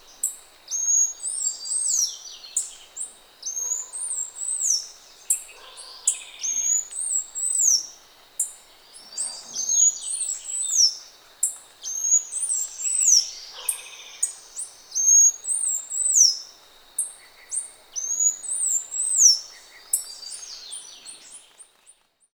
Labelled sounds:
Half-collared Sparrow (Arremon semitorquatus)
- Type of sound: canto